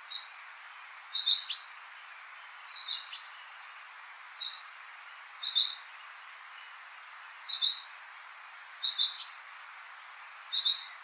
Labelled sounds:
Common Chaffinch (Fringilla coelebs)
- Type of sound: call